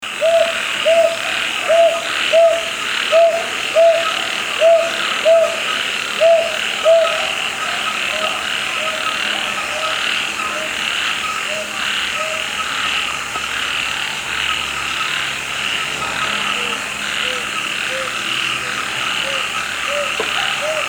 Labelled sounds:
Northern Boobook (Ninox japonica)
- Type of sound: song
- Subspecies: florensis
- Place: near Dongzhai Nature Reserve, Henan Province, China
- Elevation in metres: 120
- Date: 2019-05-23 20:30